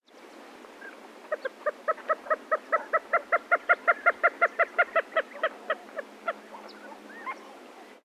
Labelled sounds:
Common Gallinule (Gallinula galeata)
- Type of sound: call
- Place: Junin Lake, Junín, Peru
- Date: 2008-08-01 07:00
- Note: ID certainty 100%. (Archiv. tape 535 side A track 29 seq. B)